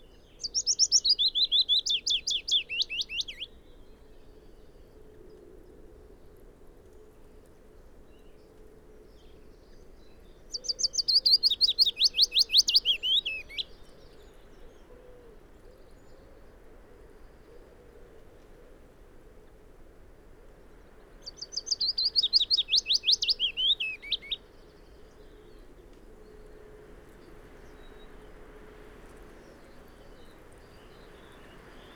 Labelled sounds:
Willow Warbler (Phylloscopus trochilus)
- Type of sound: song